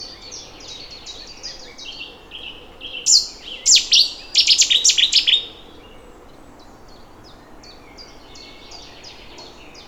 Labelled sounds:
Cetti's Warbler (Cettia cetti)
- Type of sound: song
- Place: Urbain Natural Park (near Poitiers), Vienne, Nouvelle-Aquitaine, France
- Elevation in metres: 70
- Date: 2023-06-12 11:30